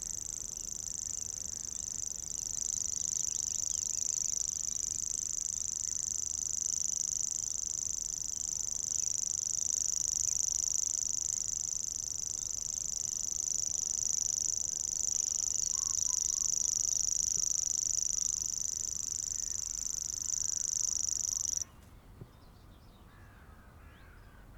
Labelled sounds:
Common Grasshopper Warbler (Locustella naevia)
- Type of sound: song